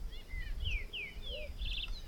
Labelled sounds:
Green-winged Saltator (Saltator similis)
- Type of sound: song
- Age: adult
- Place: Bancos del caraballo, Argentina
- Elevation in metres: 0
- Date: 2020-12-27 07:00